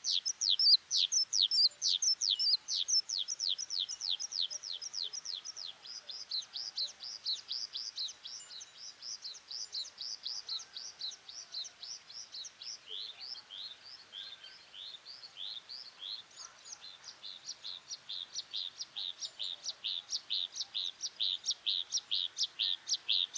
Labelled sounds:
Oriental Skylark (Alauda gulgula)
- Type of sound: song